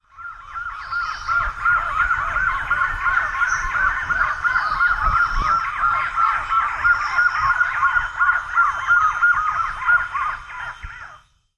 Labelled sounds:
Bushy-crested Hornbill (Anorrhinus galeritus)
- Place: Johor, Panti Forest Reserve, Malaysia
- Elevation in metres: 50
- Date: 2012-02-04